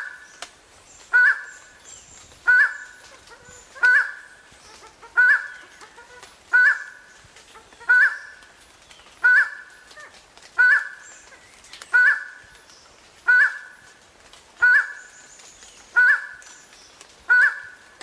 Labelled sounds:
Highland Tinamou (Nothocercus bonapartei)
- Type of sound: song